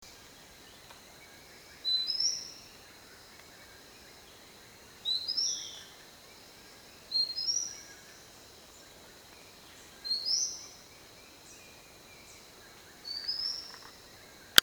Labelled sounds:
Large-billed Leaf Warbler (Phylloscopus magnirostris)
- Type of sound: song
- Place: Nilgala, Uva Province, Sri Lanka
- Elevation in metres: 170
- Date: 2013-10-20 09:30
- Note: Habitat : Riverine Forest